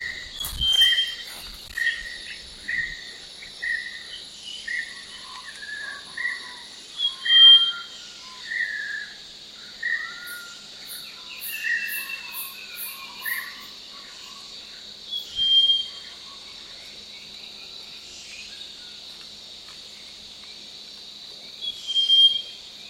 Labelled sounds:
Rufous-winged Philentoma (Philentoma pyrhoptera)
- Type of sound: song
- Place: Borneo Rainforest Lodge, Danum Valley, Sabah, Borneo, Malaysia
- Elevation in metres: 170
- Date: 2015-01-15 08:30